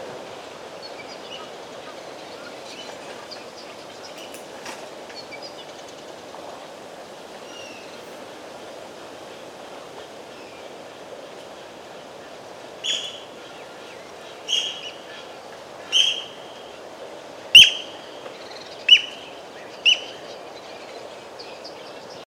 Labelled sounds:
White-crowned Lapwing (Vanellus albiceps)
- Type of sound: call